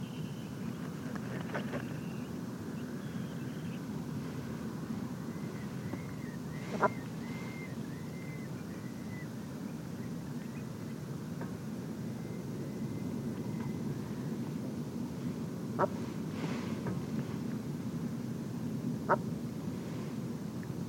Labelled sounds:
Brant Goose (Branta bernicla)
- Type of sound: call
- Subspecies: hrota
- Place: Longyearbyen, Spitsbergen, Norway
- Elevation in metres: 50
- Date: 2014-06-03 04:30